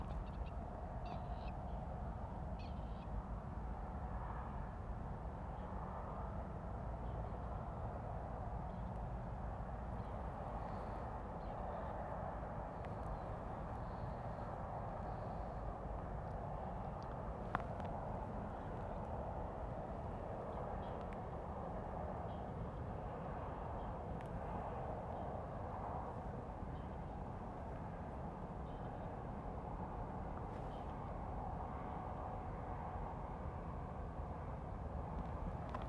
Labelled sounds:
Grey Partridge (Perdix perdix)
- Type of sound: call
- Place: Mykolaiv, Mykolaivs'kyi district, Lviv Oblast, Ukraine
- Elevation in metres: 280
- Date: 2023-03-09 06:00